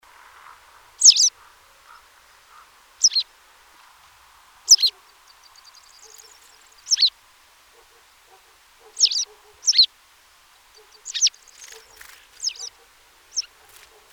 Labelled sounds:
White Wagtail (Motacilla alba)
- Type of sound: call
- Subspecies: alba
- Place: Domaniewice (near Krępa), Łowicz County, Lodzkie, Poland
- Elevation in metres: 90
- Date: 2013-03-24 17:30
- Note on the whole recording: Small migrating flock warming up and feeding on the manure pile